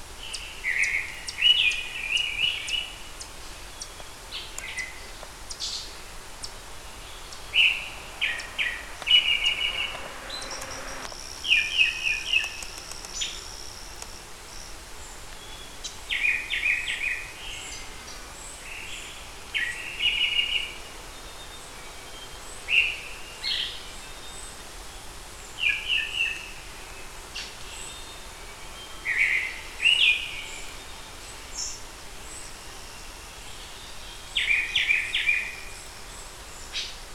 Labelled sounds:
Black Thrush (Turdus infuscatus)
- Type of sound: song